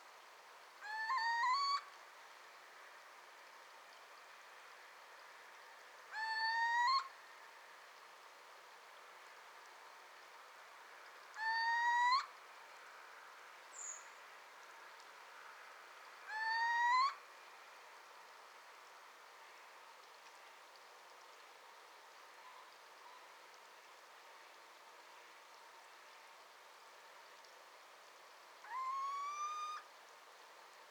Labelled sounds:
Little Owl (Athene noctua)
- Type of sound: song